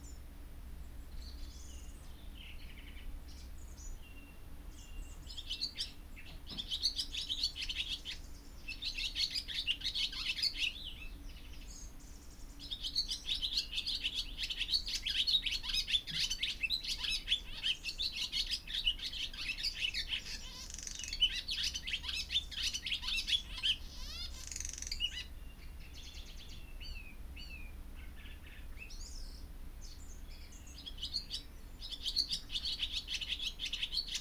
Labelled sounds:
Barn Swallow (Hirundo rustica)
- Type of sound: song